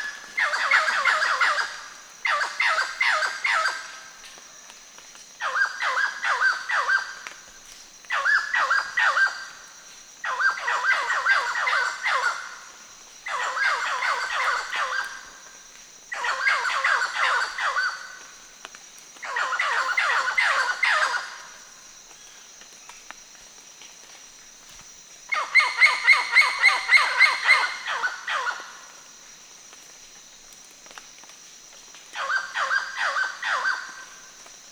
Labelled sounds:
Red-browed Amazon (Amazona rhodocorytha)
- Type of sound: canto